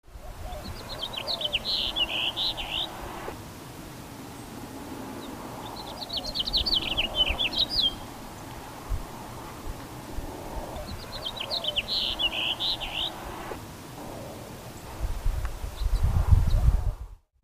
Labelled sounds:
House Finch (Haemorhous mexicanus)
- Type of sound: call, song
- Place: Neals Lodges, Concan, TX, United States